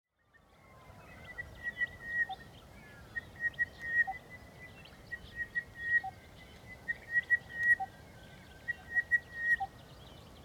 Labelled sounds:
Crested Bellbird (Oreoica gutturalis)
- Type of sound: song
- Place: Paroo Darling National Park, New South Wales, Australia
- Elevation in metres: 120
- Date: 2021-10-02 09:00